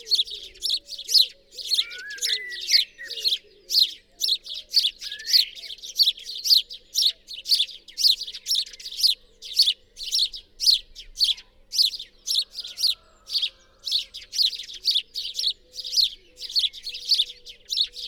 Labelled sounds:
House Sparrow (Passer domesticus)
- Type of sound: call